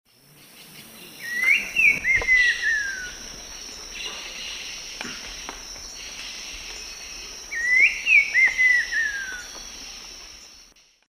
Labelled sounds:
Slate-colored Grosbeak (Saltator grossus)
- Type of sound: song
- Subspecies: grossus
- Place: Sucumbíos: 'La Selva Jungle Lodge', n bank Río Napo, Ecuador
- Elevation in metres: 220